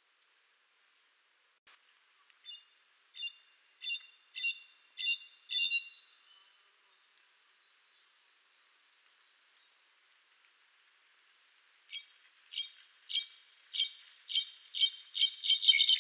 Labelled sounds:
Brown-backed Solitaire (Myadestes occidentalis)
- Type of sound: song